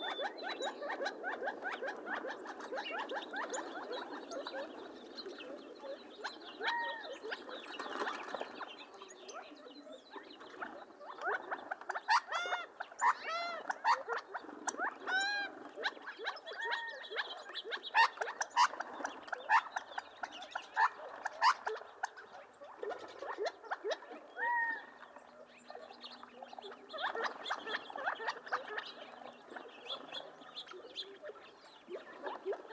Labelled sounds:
Gambel's Quail (Callipepla gambelii)